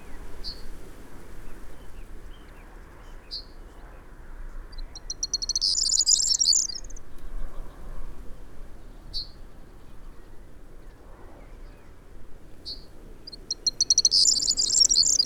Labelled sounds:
Corn Bunting (Emberiza calandra)
- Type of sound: song